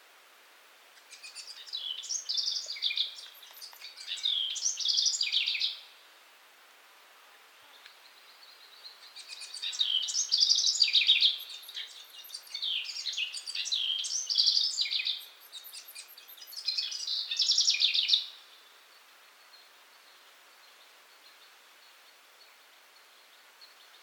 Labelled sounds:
House Wren (Troglodytes aedon)
- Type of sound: song